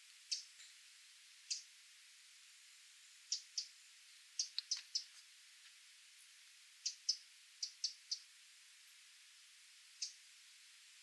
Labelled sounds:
Eurasian Wren (Troglodytes troglodytes)
- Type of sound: alarm call, call
- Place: Gmina Łabowa (near Kotów), nowosądecki, Małopolskie, Poland
- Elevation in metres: 750
- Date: 2021-09-05 11:00